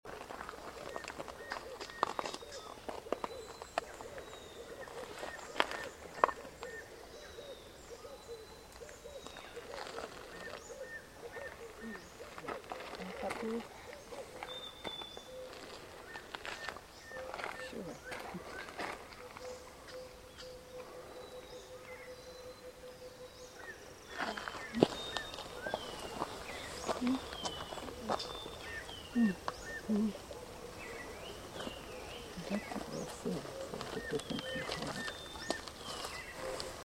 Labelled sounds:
Forest Wood Hoopoe (Phoeniculus castaneiceps)
- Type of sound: call
- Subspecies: castaneiceps
- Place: Bobiri Butterfly Reserve, Ghana
- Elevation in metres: 220
- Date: 2015-04-05 09:00
- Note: Calling from atop a tall tree by the track, a chestnut-headed bird. Mono due to a tape fault